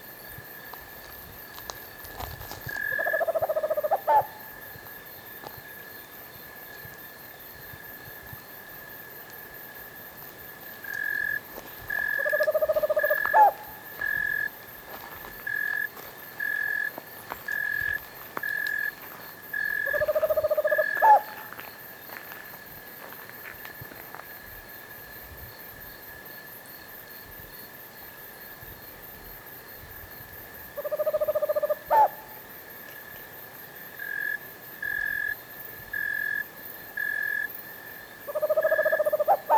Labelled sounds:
Tropical Screech Owl (Megascops choliba)